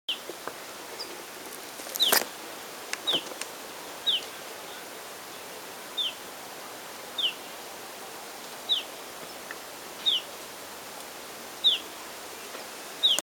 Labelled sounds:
Pied Bush Chat (Saxicola caprata)
- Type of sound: call
- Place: India Nashik, Maharashtra, India
- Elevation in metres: 600
- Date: 2013-01-06 10:00